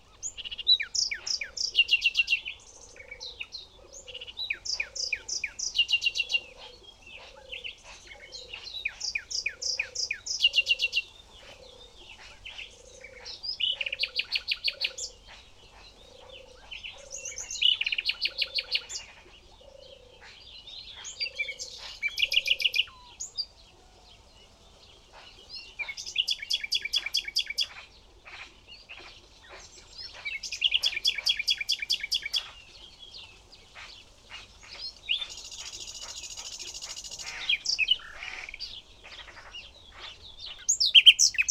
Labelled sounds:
Common Nightingale (Luscinia megarhynchos)
- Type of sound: song